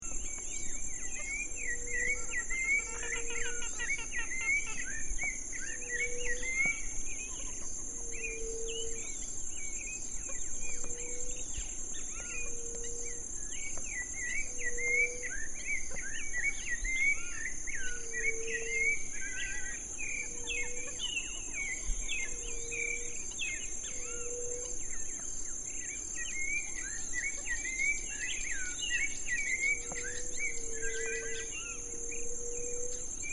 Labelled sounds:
Pale-breasted Thrush (Turdus leucomelas)
- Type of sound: song
- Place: Reserva Ecológica de Guapi Açu (REGUA), RJ, Brazil
- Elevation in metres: 30
- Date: 2011-11-14 15:54
- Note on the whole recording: Natural song. At the wetland pond near the volunteer dorms and lodge